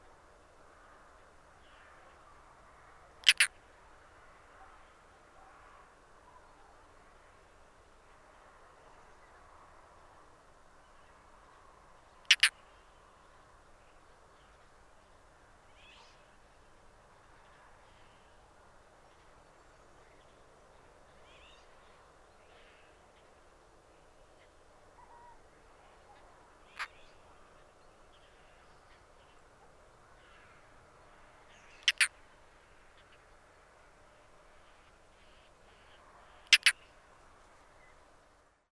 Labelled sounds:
European Roller (Coracias garrulus)
- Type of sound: call